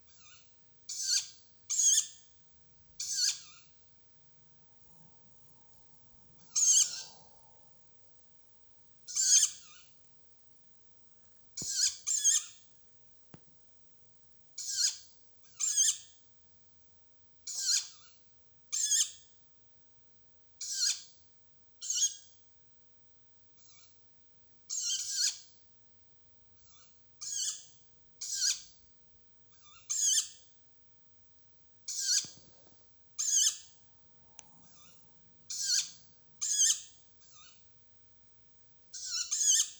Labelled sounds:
Tawny Owl (Strix aluco)
- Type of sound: call